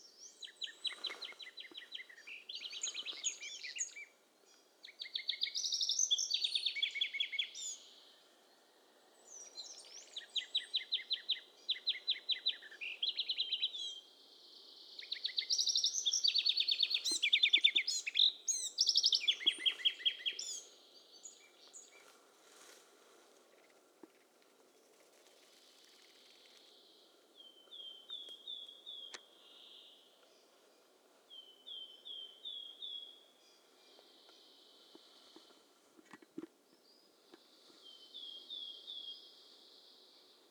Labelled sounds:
Taiga Flycatcher (Ficedula albicilla)